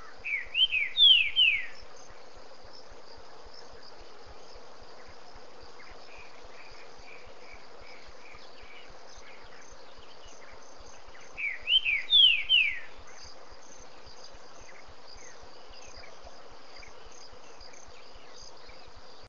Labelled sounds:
Green-winged Saltator (Saltator similis)
- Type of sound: song